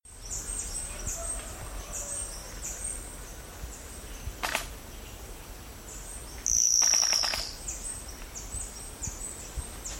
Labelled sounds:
White-crowned Manakin (Pseudopipra pipra)
- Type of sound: song
- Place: La Escalera, Bolívar, Venezuela
- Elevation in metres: 1400
- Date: 2015-02-01 00:00